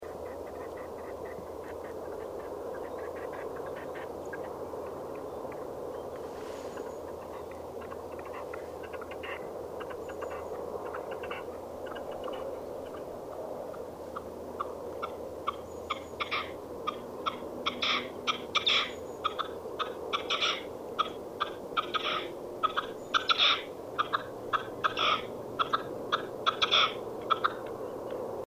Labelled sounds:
Red-legged Partridge (Alectoris rufa)
- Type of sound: song
- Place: Els Pallers, PN Montserrat, Catalunya, Spain
- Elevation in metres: 700
- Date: 2012-02-25 8:45
- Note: not seen, 1 or 2 birds